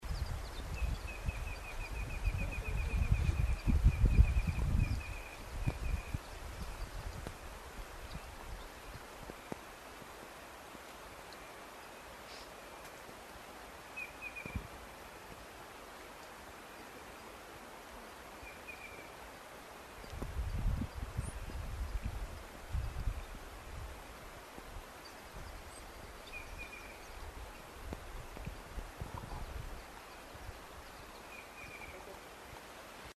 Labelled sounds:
Equatorial Antpitta (Grallaria saturata)
- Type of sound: song
- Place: Parque Nacional Cayambe Coca - Laguna San Marcos, Ecuador
- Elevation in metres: 3400
- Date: 2012-08-14 06:15